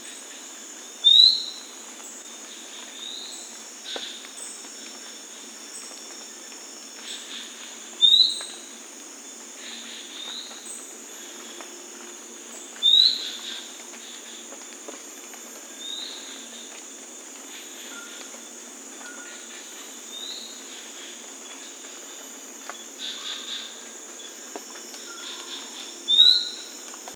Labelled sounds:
Malayan Black-capped Babbler (Pellorneum nigrocapitatum)
- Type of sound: call